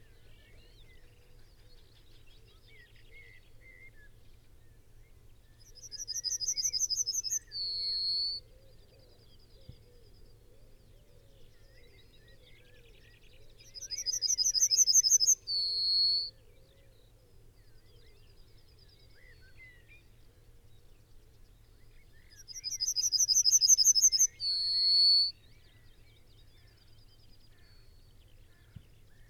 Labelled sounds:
Yellowhammer (Emberiza citrinella)
- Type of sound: song